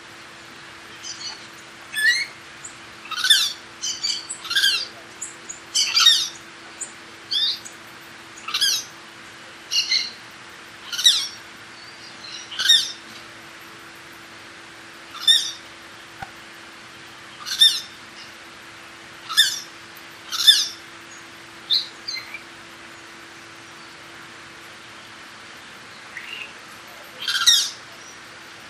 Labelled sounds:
Yellow-rumped Cacique (Cacicus cela)
- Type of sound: song